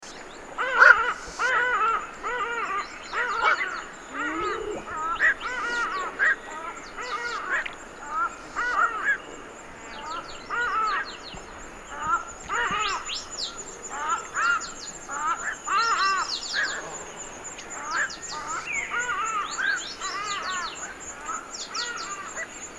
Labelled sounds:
Hadada Ibis (Bostrychia hagedash)
- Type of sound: flight call
- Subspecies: brevirostris
- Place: Mvuu, Liwonde, Malawi
- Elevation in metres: 480
- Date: 2015-12-06 18:18